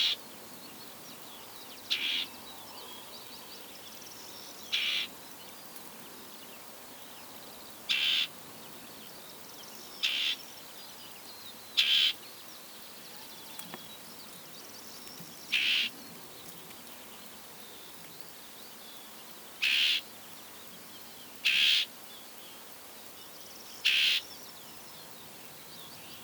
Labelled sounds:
Common Whitethroat (Curruca communis)
- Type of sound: alarm call